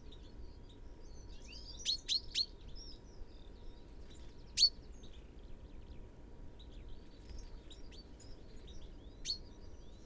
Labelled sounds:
Common Chaffinch (Fringilla coelebs)
- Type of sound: call